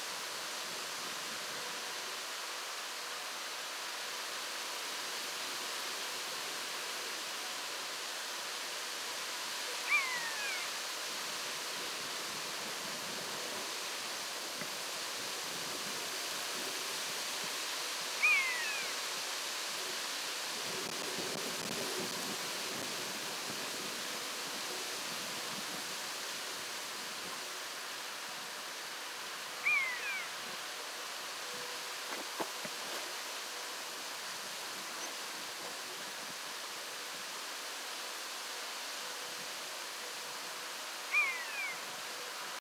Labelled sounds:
Common Buzzard (Buteo buteo)
- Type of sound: call